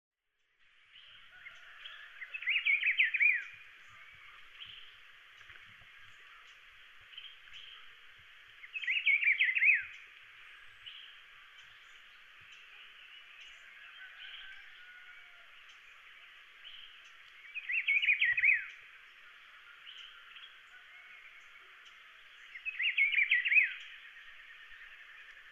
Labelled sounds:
Rufous-browed Peppershrike (Cyclarhis gujanensis)
- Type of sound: song
- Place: Morazan, El Salvador
- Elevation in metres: 1400
- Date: 2014-01-13 07:30
- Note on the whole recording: Recorded at Cerro Cacahuatique Natural Protected Area, Morazán. Amplified recording